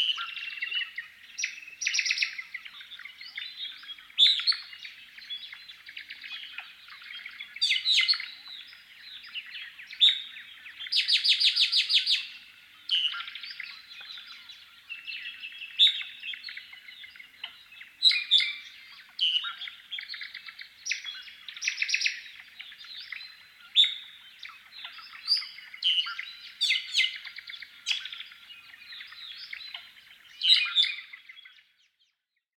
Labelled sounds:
White-fronted Honeyeater (Purnella albifrons)
- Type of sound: song